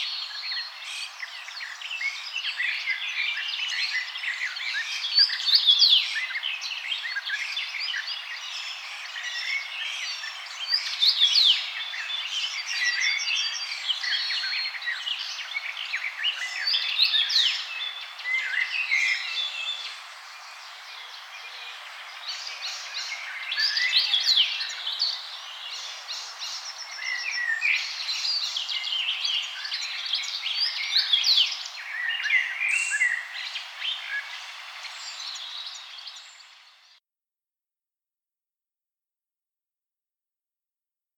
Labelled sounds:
Common Rosefinch (Carpodacus erythrinus)
- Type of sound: song